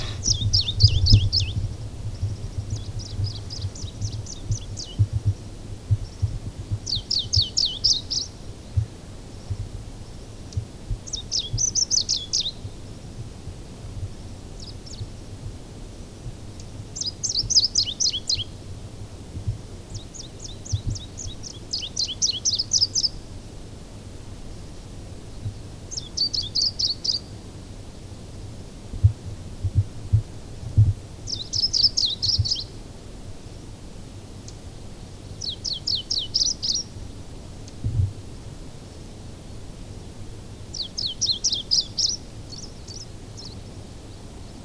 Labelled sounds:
Smoky Warbler (Phylloscopus fuligiventer)
- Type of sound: song
- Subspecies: weigoldi
- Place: Rubber Mountains, Hainan, Qinghai, China
- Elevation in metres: 3600
- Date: 2016-06-09 08:00